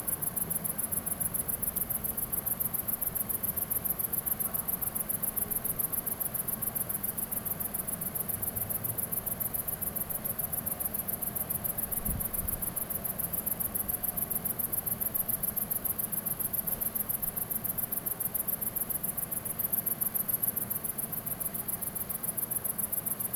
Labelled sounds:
Great Green Bush-cricket (Tettigonia viridissima)
- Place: Kvarteret Herden, Kungsholmen, Stockholm, Sweden
- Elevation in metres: 40
- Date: 2023-07-10 23:11
- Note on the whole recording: SNR 21dB(ISO/ITU). Obs på Artportalen